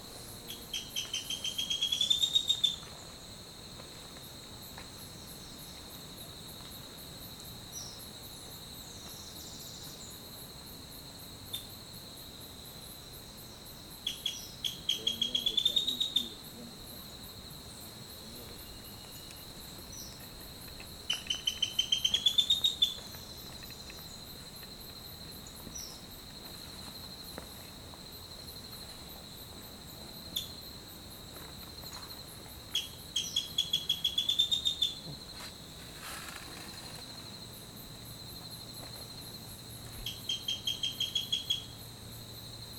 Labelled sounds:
Scale-crested Pygmy Tyrant (Lophotriccus pileatus)
- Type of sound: song
- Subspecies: squamaecrista
- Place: Tibacuy, Cundinamarca, Colombia
- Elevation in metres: 1800
- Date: 2019-05-19 12:53
- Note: Bushy habitat with thin sticks. An individual responding to his own recording